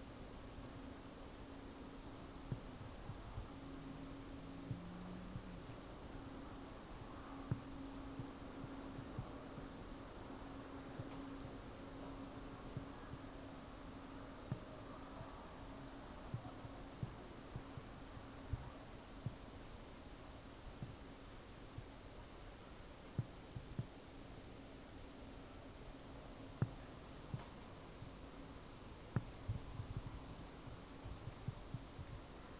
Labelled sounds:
Great Green Bush-cricket (Tettigonia viridissima)
- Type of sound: calling song